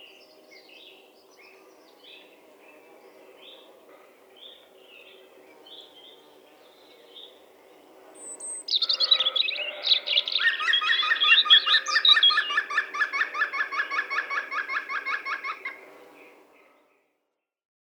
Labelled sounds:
European Green Woodpecker (Picus viridis)
- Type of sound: call